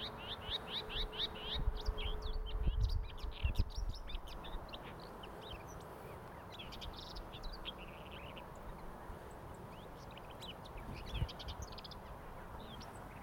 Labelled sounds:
Common Whitethroat (Curruca communis)
- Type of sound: song